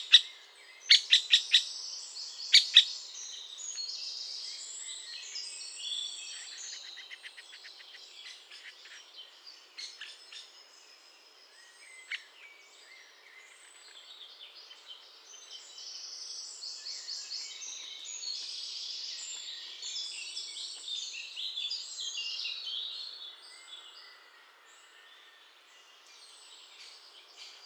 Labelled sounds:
Middle Spotted Woodpecker (Dendrocoptes medius)